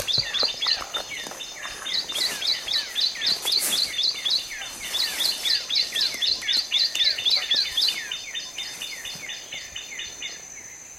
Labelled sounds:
Black-faced Prinia (Prinia melanops)
- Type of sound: song
- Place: Mubwindi trail, Ruhija, Bwindi Impenetrable Forest, Uganda
- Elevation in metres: 2200
- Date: 2013-02-17 09:00